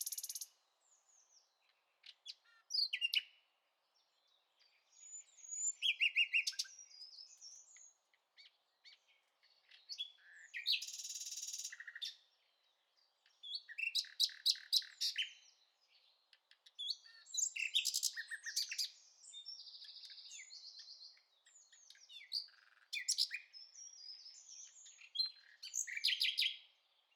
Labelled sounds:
Common Nightingale (Luscinia megarhynchos)
- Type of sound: song